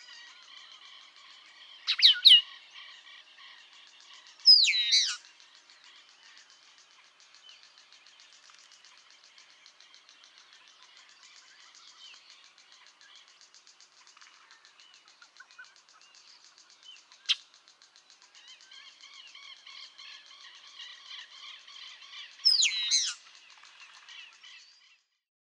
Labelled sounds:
Yellow-winged Blackbird (Agelasticus thilius)
- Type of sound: call